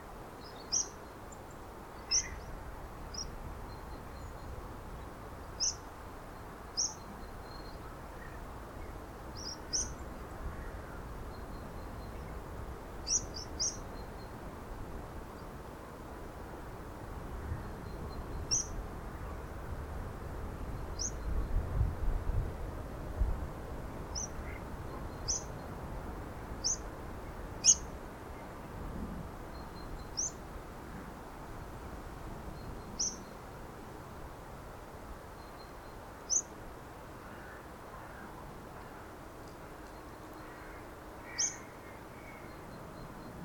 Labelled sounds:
Water Pipit (Anthus spinoletta)
- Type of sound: call
- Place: Kalmthout, Antwerpen, Vlaanderen, Belgium
- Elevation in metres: 20
- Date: 2018-01-28 08:43